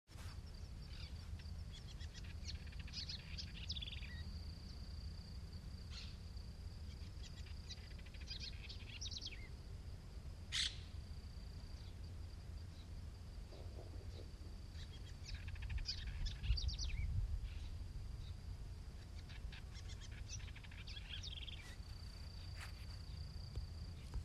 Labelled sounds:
House Wren (Troglodytes aedon)
- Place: Pora. Las Palmas, Zárate, Provincia de Buenos Aires, Argentina
- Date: 2024-04-28 16:00